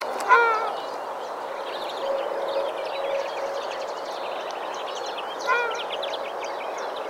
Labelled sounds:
Ruddy Shelduck (Tadorna ferruginea)
- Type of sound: flight call
- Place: Karlsruhe (near Waghäusel), Karlsruhe, Baden-Württemberg, Germany
- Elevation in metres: 100
- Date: 2016-05-03 10:00